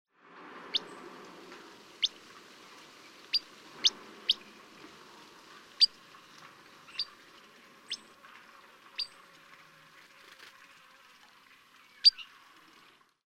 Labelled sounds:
Green-winged Pytilia (Pytilia melba)
- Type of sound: call
- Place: Bushberg Guestfarm, Namibia
- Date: 2016-11-12 18:00